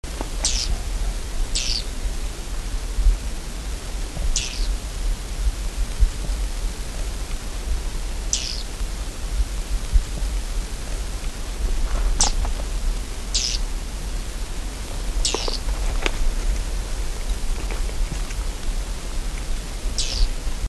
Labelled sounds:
Short-billed Canastero (Asthenes baeri)
- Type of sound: call
- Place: Formosa National Reserve, Formosa, Argentina
- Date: 1997-06-14